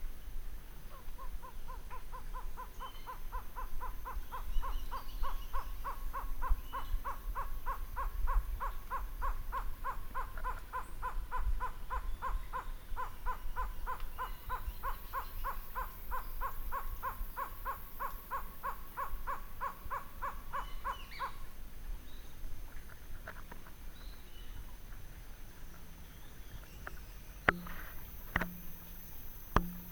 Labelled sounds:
Slaty-tailed Trogon (Trogon massena)
- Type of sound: song
- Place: San Francisco Nature Reserve, Torti, Panama
- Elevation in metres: 320
- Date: 2017-02-21 10:54
- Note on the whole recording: Two pairs of Slaty-tailed Trogons and one pair of Black-tailed Trogons evidently were in a territorial encounter. Here just one of the male Slaty-tailed Trogons sang